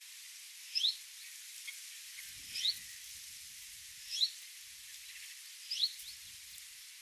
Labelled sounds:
Common Chiffchaff (Phylloscopus collybita)
- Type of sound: call
- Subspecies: collybita
- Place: Cotswold District (near South Cerney), Gloucestershire, England, United Kingdom
- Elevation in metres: 90
- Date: 2015-03-08 17:00